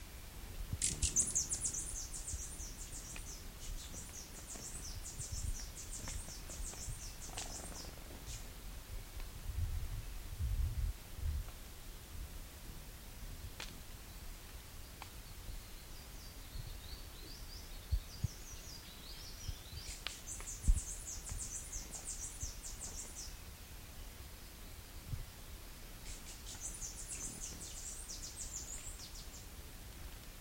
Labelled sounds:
Tyrian Metaltail (Metallura tyrianthina)
- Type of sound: song
- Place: Soatá, Alto Onzaga, Santander, Colombia
- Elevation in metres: 2500
- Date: 2005-10-03 5:50